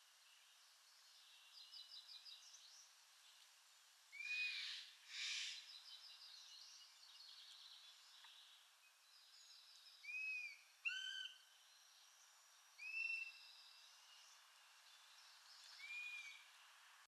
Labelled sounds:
Dusky-capped Flycatcher (Myiarchus tuberculifer)